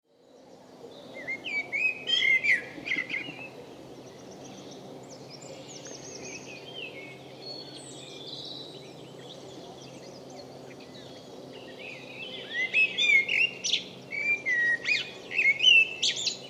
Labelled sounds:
Common Blackbird (Turdus merula)
- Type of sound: song
- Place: Piñeiral do Con do Forno, Arousa, Galicia, Spain
- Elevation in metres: 30
- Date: 2023-04-05 18:00